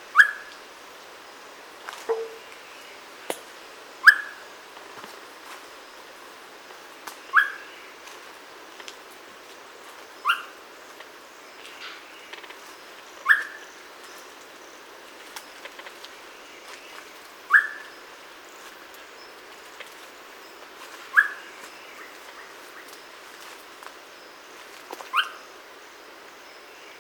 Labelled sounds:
Short-tailed Antthrush (Chamaeza campanisona)
- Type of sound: call